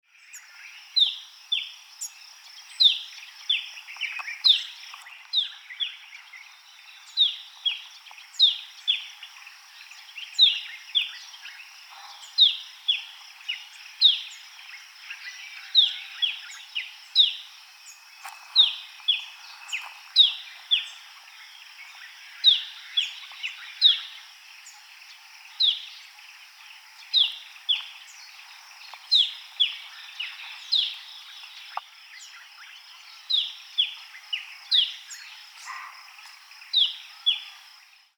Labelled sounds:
Scarlet-chested Sunbird (Chalcomitra senegalensis)
- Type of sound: song
- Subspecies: lamperti
- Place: Maasai Education Centre, Narok County, Kenya
- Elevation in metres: 1850
- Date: 2017-03-24 06:40